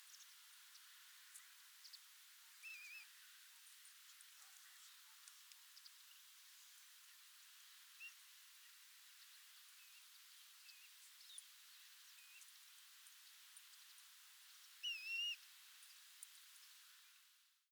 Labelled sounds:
Grey Plover (Pluvialis squatarola)
- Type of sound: call, flight call
- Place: Gmina Rydzyna (near Dąbcze), leszczyński, Wielkopolskie, Poland
- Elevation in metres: 90
- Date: 2020-09-21 18:15